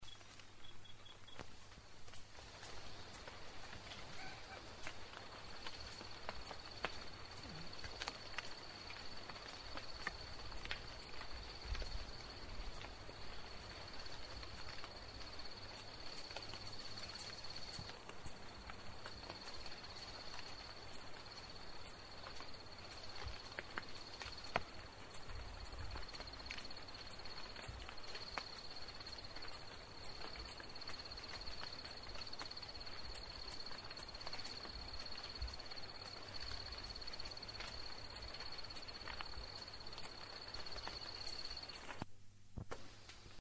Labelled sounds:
Grey-eared Brushfinch (Atlapetes melanolaemus)
- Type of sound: call
- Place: Apa Apa forest, near Chulumani, Bolivia
- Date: 2006-04-17 10:00